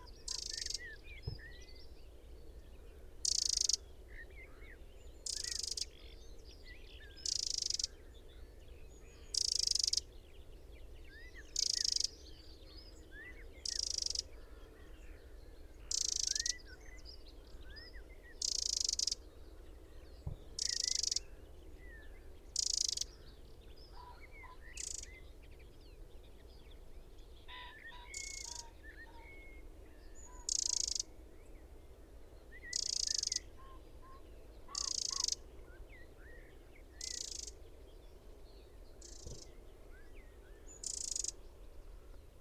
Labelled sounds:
Eurasian Wren (Troglodytes troglodytes)
- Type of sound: call